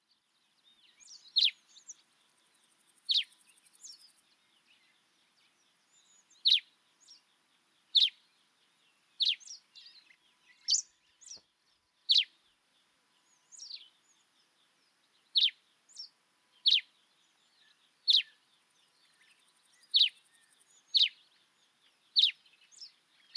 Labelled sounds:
Kenya Sparrow (Passer rufocinctus)
- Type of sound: call
- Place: Swara Plains Conservancy, Lukenya, Machakos County, Kenya
- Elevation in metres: 1600
- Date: 2020-02-01 10:30
- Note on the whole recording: 1 or 2 birds calling while perched on top of a bush